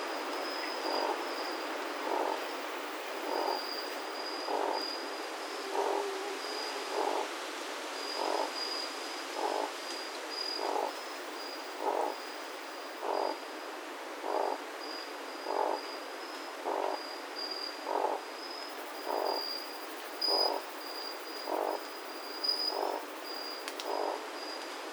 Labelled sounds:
Seychelles Scops Owl (Otus insularis)
- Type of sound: song